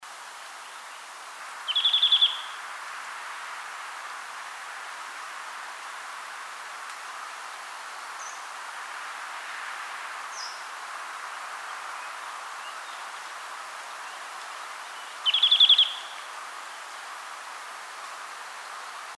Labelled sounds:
Chestnut-vented Nuthatch (Sitta nagaensis)
- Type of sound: call
- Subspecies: grisiventris
- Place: Trail to Mt Bidoup peak, Dalat, Vietnam
- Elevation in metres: 1500
- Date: 2014-03-06 14:09